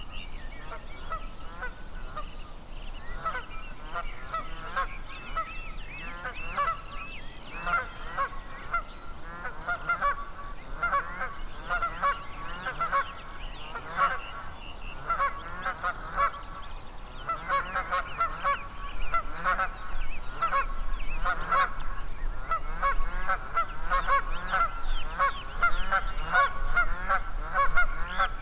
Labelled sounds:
Canada Goose (Branta canadensis)
- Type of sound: call
- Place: Paraparaumu, Kapiti Coast District, Wellington, New Zealand
- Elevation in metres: 10
- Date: 2011-12-10 10:00
- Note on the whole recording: Recorded with Edirol R09 et Sennheiser ME66 - New Zealand, Paraparaumu le 10 décembre 2012. Normalized with Audacity